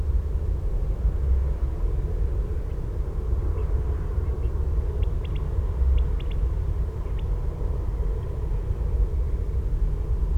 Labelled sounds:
Common Quail (Coturnix coturnix)
- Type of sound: nocturnal flight call
- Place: Devesa de L'Albufera, Valencia, Spain
- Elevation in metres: 0
- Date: 2022-05-01 06:00